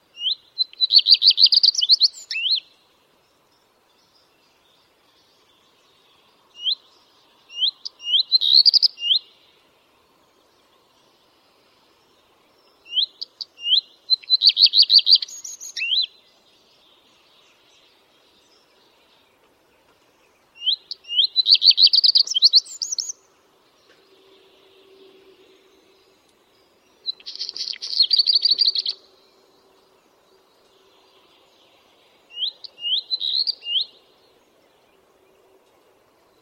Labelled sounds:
Black Redstart (Phoenicurus ochruros)
- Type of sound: song